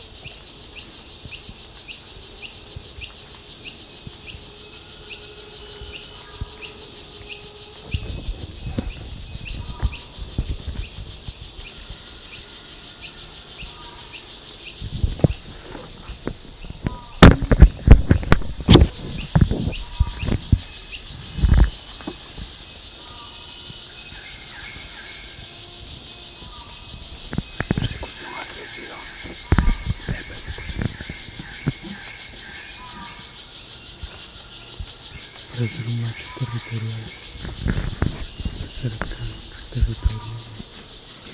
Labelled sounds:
Long-billed Hermit (Phaethornis longirostris)
- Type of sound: song